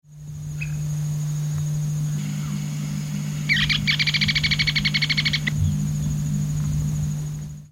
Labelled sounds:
Rusty-backed Antwren (Formicivora rufa)
- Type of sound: call
- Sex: female
- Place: Miranda, Mato Grosso do Sul, Brazil
- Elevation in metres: 130
- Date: 2005-06-01 09:00
- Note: female call